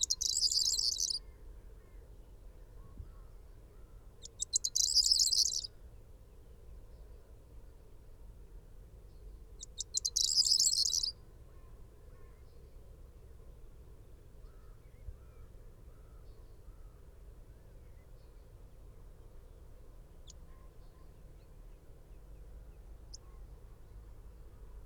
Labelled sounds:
Corn Bunting (Emberiza calandra)
- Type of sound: song